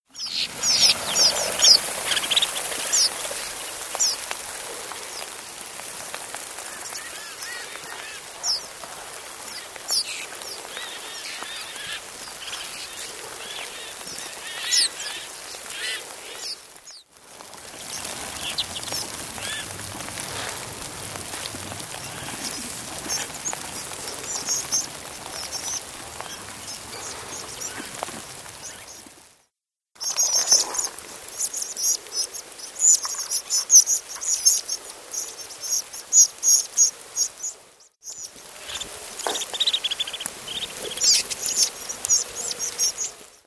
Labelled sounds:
White-winged Snowfinch (Montifringilla nivalis)
- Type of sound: call
- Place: Malga San Giorgio, Lessinia, Verona, Veneto, Italy
- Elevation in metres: 1500
- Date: 2012-02-12 15:00